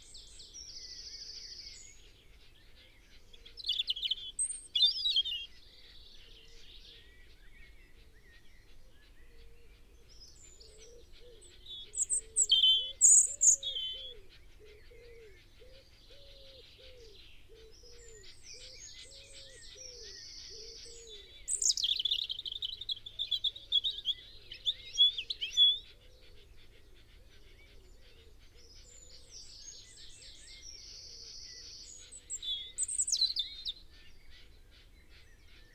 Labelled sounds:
European Robin (Erithacus rubecula)
- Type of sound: song